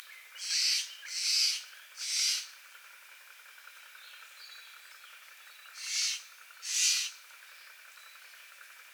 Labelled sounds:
Steller's Jay (Cyanocitta stelleri)
- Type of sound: call
- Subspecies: diademata
- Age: adult
- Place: Reserva de la Chara Pinta (Tufted Jay Preserve), Sinaloa, Mexico
- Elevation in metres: 2200
- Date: 2020-07-10 20:30